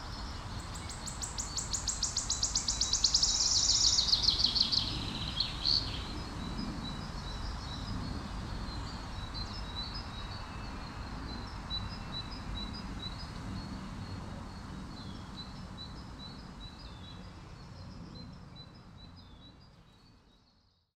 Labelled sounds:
Wood Warbler (Phylloscopus sibilatrix)